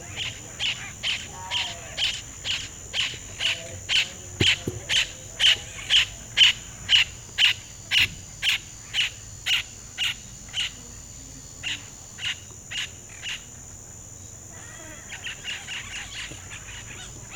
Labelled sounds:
Scaly-headed Parrot (Pionus maximiliani)
- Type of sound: flight call
- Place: Carlos Pellegrini, Corrientes, Argentina
- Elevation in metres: 70
- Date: 2017-03-31 09:30